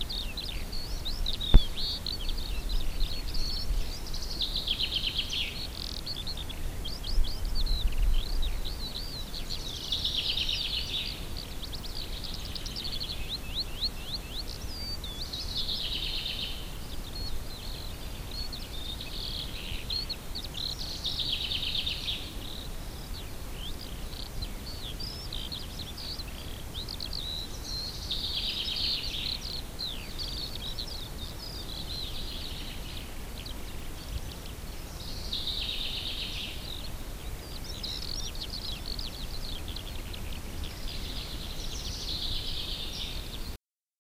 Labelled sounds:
Eurasian Skylark (Alauda arvensis)
- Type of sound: song